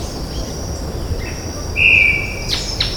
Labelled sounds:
Brown Tinamou (Crypturellus obsoletus)
- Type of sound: call
- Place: Parque Provincial Araucaria, San Pedro, Misiones, Argentina
- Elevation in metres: 550
- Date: 2019-04-04 09:00